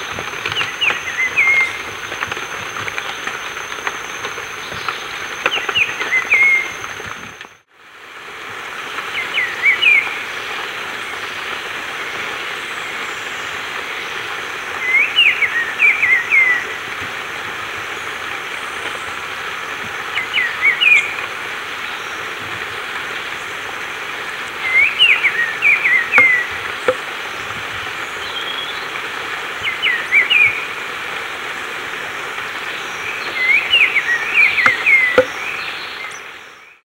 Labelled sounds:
Slate-colored Grosbeak (Saltator grossus)
- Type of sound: song